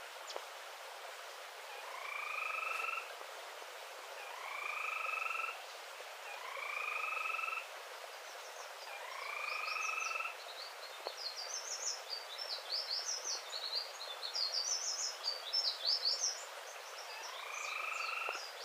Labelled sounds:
Pale-bellied Tapaculo (Scytalopus griseicollis)
- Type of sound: song